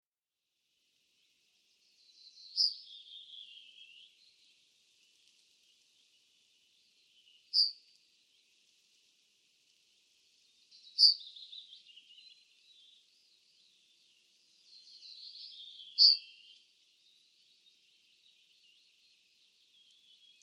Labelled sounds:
Yellowhammer (Emberiza citrinella)
- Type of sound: call
- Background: Vink)
- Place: Fochteloerveen, Friesland, Netherlands
- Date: 2008-05-12